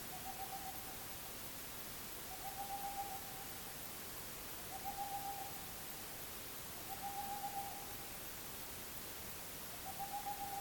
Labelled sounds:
Boreal Owl (Aegolius funereus)